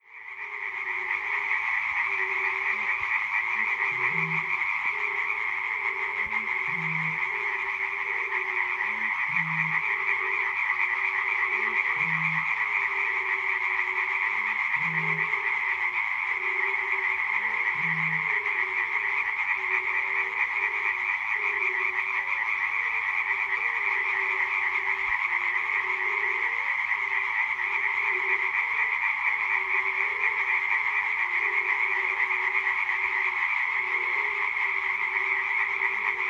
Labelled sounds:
Eurasian Bittern (Botaurus stellaris)
- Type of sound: song
- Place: Gmina Wyry (near Wyry), Powiat mikołowski, Śląskie, Poland
- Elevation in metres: 260
- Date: 2020-05-27 23:40
- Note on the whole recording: Small pond at the edge of the forest, ZOOM H1n